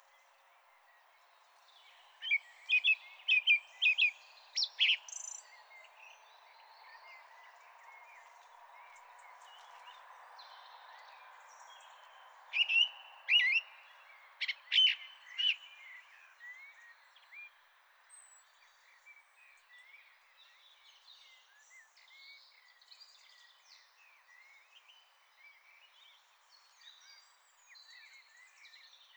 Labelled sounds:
Song Thrush (Turdus philomelos)
- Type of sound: dawn song
- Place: F44 - LA-CHAPELLE-SUR-ERDRE, center, France
- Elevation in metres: 30
- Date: 2023-12-27 07:36
- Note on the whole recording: still dark